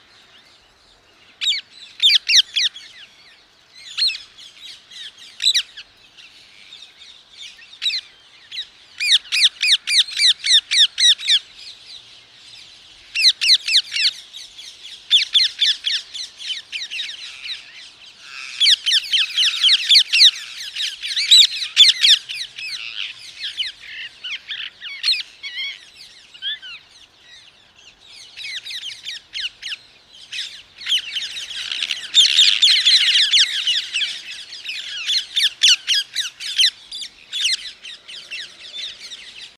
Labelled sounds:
Rose-ringed Parakeet (Psittacula krameri)
- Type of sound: call